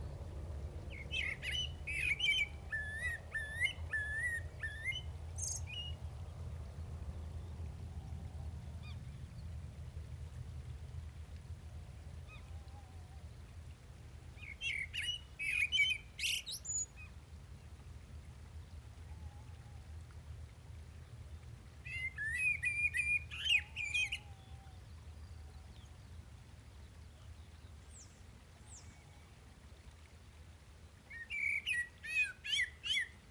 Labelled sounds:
Common Blackbird (Turdus merula)
- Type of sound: song
- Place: Quendale, Shetland Islands, Scotland, United Kingdom
- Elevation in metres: 30
- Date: 2023-05-03 09:00